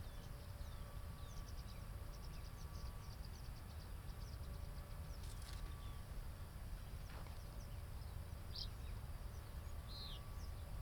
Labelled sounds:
Ashy-crowned Sparrow-Lark (Eremopterix griseus)